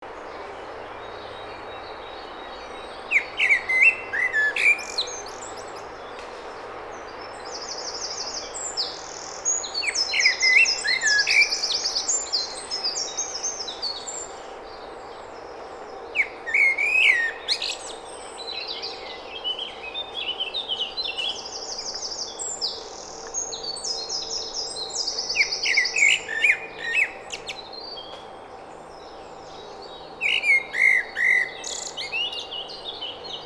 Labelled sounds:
Common Blackbird (Turdus merula)
- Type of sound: song
- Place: Paris, Paris, Île-de-France, France
- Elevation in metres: 80
- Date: 2011-04-10 07:00